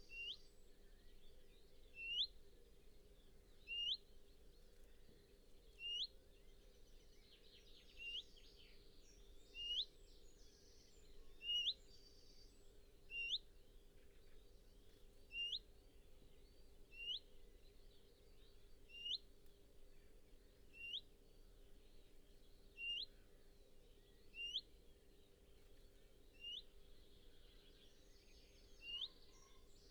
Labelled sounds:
Willow Warbler (Phylloscopus trochilus)